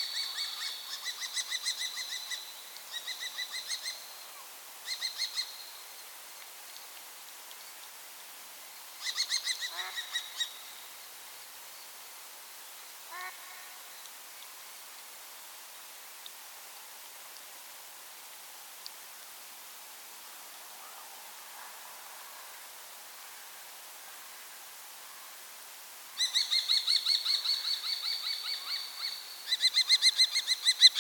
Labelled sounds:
Common Kestrel (Falco tinnunculus)
- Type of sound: call